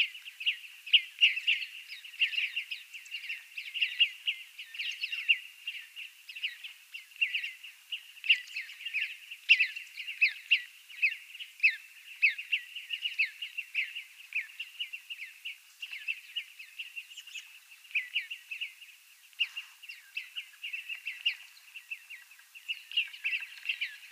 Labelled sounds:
Western Bluebird (Sialia mexicana)
- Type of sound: call